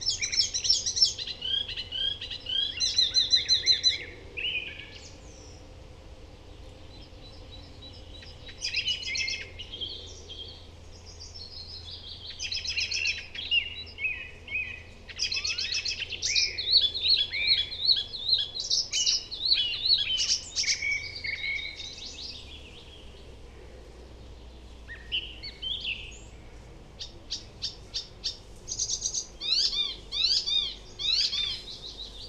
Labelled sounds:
Icterine Warbler (Hippolais icterina)
- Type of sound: song